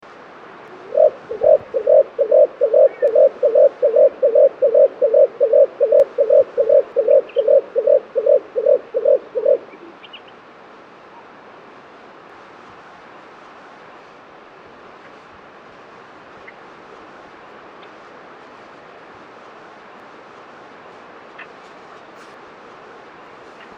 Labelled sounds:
White-winged Collared Dove (Streptopelia reichenowi)
- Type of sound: song
- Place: Melka Ghuba, Oromia, Ethiopia
- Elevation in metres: 750
- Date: 2015-12-20